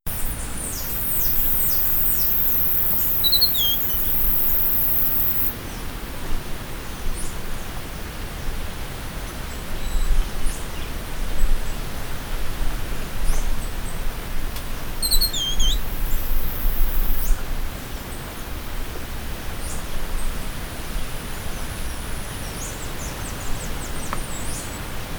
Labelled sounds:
Cinnamon Becard (Pachyramphus cinnamomeus)
- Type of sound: song
- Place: Sansón Abajo, Darién, Panama
- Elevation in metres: 40
- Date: 2018-01-30 14:22
- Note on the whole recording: A pair foraging in a tree by a creek. I couldn't tell which was singing